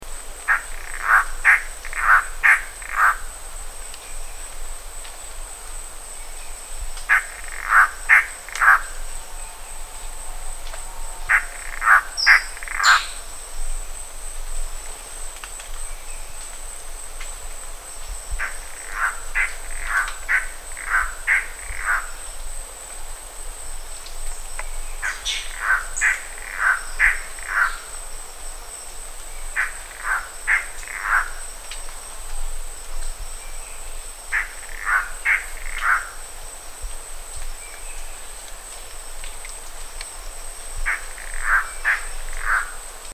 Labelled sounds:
Grey Antbird (Cercomacra cinerascens)
- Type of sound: canto
- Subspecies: iterata
- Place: Abunã - Transecto 10 - MD, Porto Velho-RO, Rondônia, Brazil
- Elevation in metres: 105
- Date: 2015-11-08 09:15
- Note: habitat:Amazônia - Campinarana; recorder:Sony PCM-M10; microphone:Sennheiser ME-066; volume setting:7.; weather:Ensolarado